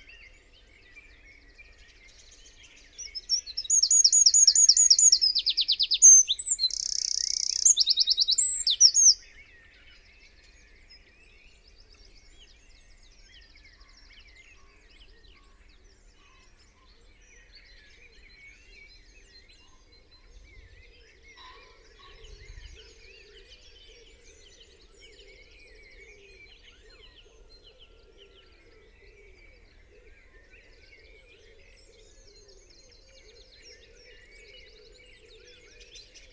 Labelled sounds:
Eurasian Wren (Troglodytes troglodytes)
- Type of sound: song